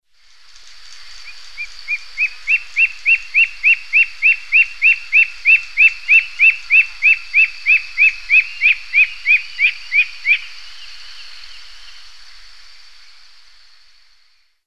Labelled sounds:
Rusty-breasted Nunlet (Nonnula rubecula)
- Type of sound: song
- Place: PN Iguazu, Misiones, Argentina